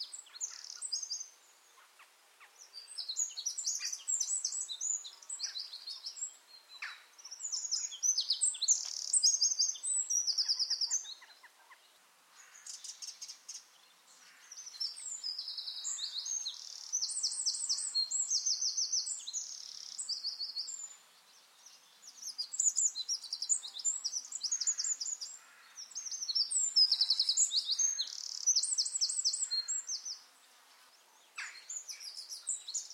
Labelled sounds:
Eurasian Wren (Troglodytes troglodytes)
- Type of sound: song